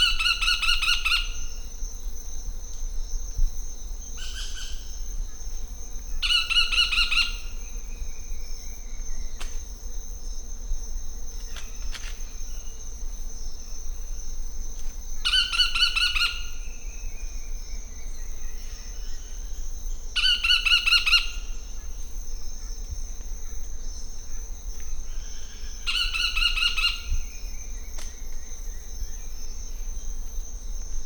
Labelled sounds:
White-eyed Foliage-gleaner (Automolus leucophthalmus)
- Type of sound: song